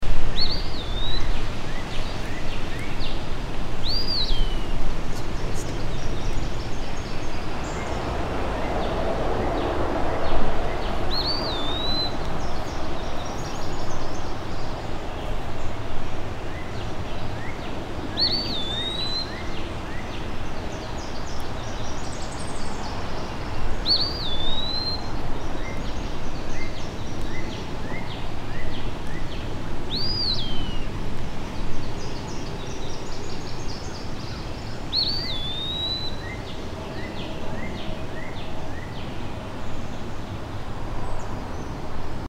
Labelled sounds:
Eastern Wood Pewee (Contopus virens)
- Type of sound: song
- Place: Overland Park Arboretum & Botanical Gardens, Johnson County, Kansas, United States
- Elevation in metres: 300
- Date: 2017-05-15 09:07